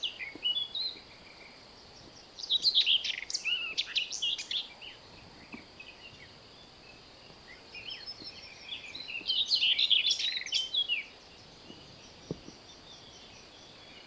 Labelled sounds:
Common Whitethroat (Curruca communis)